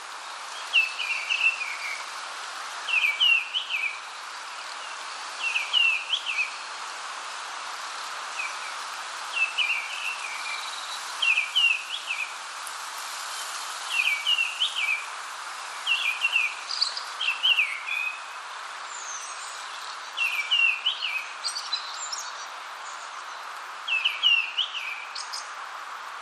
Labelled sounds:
Mistle Thrush (Turdus viscivorus)
- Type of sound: song
- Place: Pléhédel, Côtes-d'Armor, Bretagne, France
- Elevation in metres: 50
- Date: 2021-02-20 11:00